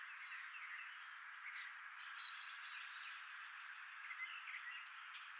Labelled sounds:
Prairie Warbler (Setophaga discolor)
- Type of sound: song
- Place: Alachua, Alachua County, Florida, United States
- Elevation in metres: 40
- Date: 2017-04-09 08:00
- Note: It was singing from a live-oak tree in my front yard but despite my attempts I did not see the bird. It has been singing from that tree for a week or so. This clip is repeated every 20-30 seconds and does not vary. I haven't heard any other song that I would attribute to this same bird. High pass filter to remove traffic noise and clipped to just this bird, otherwise un-modified. Typical US sub-urban environment, in fact this was recorded on my front porch. Mix of sub-urban yards